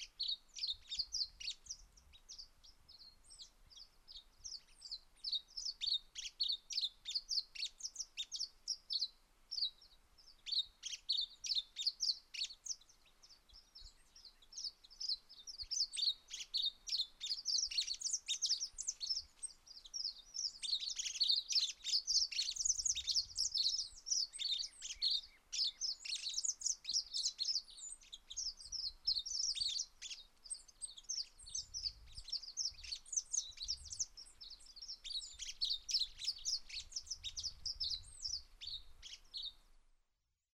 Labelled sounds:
Glossy Flowerpiercer (Diglossa lafresnayii)
- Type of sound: song